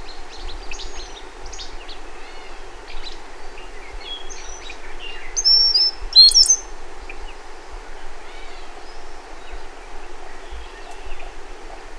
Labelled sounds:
Brown-headed Cowbird (Molothrus ater)
- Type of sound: call